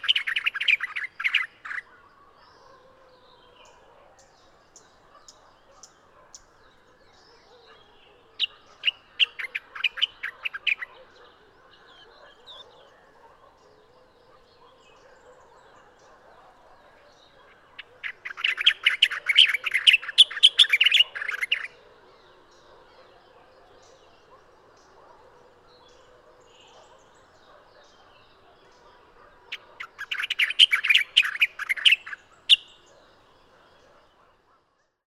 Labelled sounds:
White-browed Bulbul (Pycnonotus luteolus)
- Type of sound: song